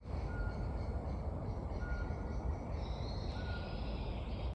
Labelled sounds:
Eurasian Pygmy Owl (Glaucidium passerinum)
- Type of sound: song
- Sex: male
- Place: Uppsala, Uppsala, Uppsala County, Sweden
- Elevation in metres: 60
- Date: 2023-01-28 16:07